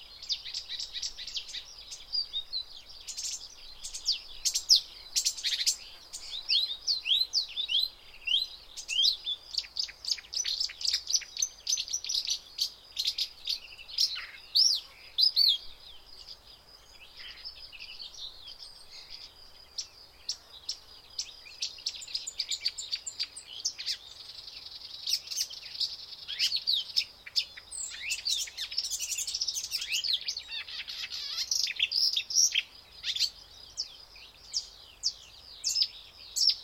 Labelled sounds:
Marsh Warbler (Acrocephalus palustris)
- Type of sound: song